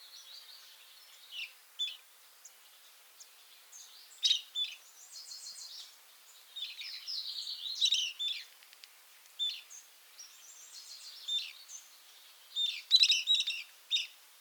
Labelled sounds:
Northern Beardless Tyrannulet (Camptostoma imberbe)
- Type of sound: call